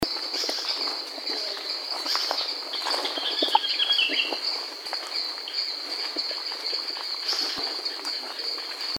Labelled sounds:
Malagasy Paradise Flycatcher (Terpsiphone mutata)
- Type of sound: call, song
- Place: Vohiparara trail, Ranomafana NP, Fianarantsoa Prov., Madagascar
- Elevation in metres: 1200
- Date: 2008-11-18 10:40
- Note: Natural, rather poor quality